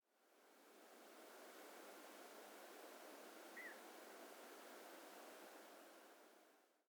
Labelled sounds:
Little Bittern (Ixobrychus minutus)
- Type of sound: nocturnal flight call
- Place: Tychy Hetmańska (near Tychy), Tychy, śląskie, Poland
- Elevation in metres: 260
- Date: 2021-08-24 23:00